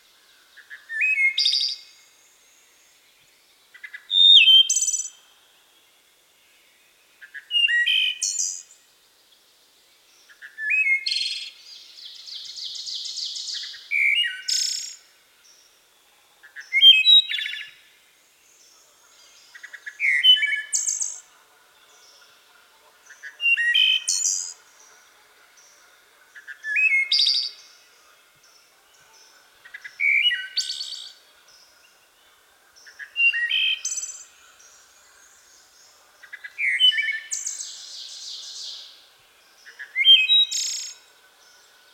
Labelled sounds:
Wood Thrush (Hylocichla mustelina)
- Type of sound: song